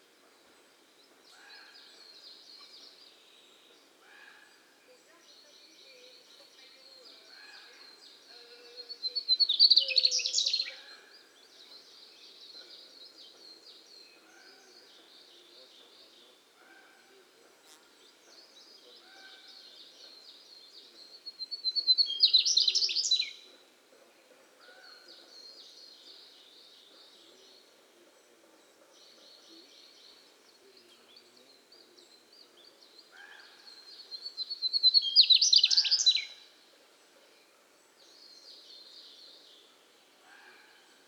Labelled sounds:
Mugimaki Flycatcher (Ficedula mugimaki)
- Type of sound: song